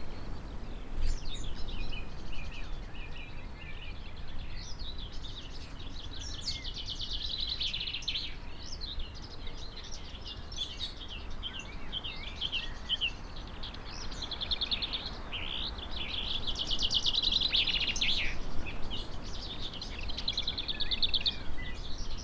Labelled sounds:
Common Blackbird (Turdus merula)